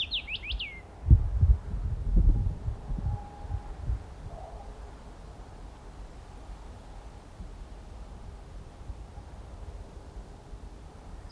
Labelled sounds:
Willow Warbler (Phylloscopus trochilus)
- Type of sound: song